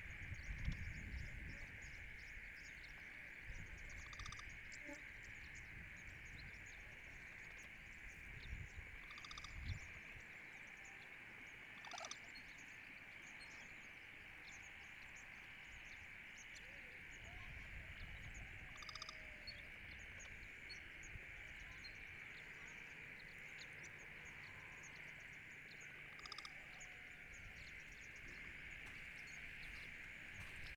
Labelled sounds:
Lesser Moorhen (Paragallinula angulata)